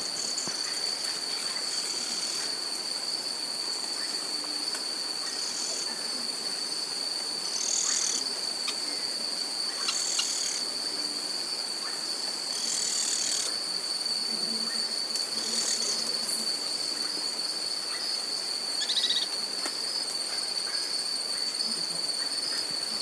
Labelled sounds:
Dark-breasted Spinetail (Synallaxis albigularis)
- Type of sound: call